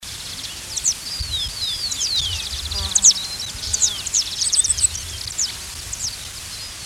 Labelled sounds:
Grassland Yellow Finch (Sicalis luteola)
- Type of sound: flight call
- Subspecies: bogotensis
- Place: Pichincha: ne-slope Volcán Pichincha, Ecuador
- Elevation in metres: 3500
- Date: 1994-12-23